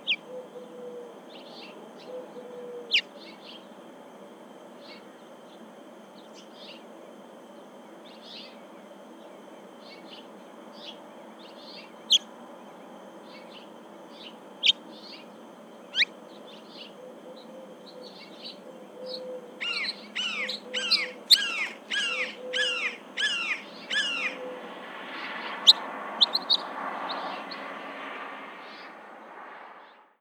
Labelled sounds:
House Finch (Haemorhous mexicanus)
- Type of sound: call